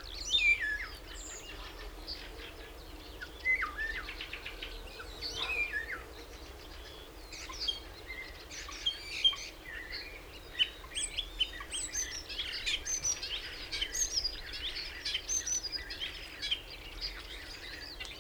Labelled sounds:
Common Starling (Sturnus vulgaris)
- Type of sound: song